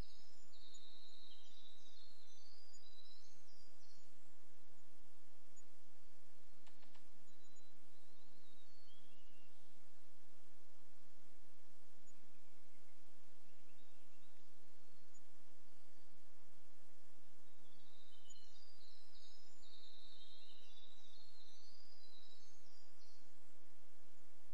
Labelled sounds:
Winter Wren (Troglodytes hiemalis)
- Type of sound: song